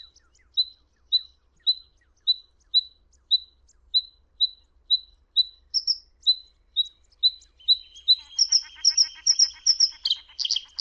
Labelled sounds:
Bluethroat (Luscinia svecica)
- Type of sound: song